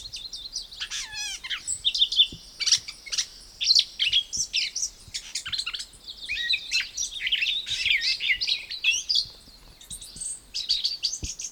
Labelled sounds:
Grey Catbird (Dumetella carolinensis)
- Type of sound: call, song
- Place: Lewis & Clark Caverns State Park, United States
- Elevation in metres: 1600
- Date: 2013-05-18 07:00
- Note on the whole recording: In thicket at the bottom of a gulch. Mimics American Robin, Dusky Flycatcher, Ruby-crowned Kinglet and probably more. One of the better catbird mimics I've heard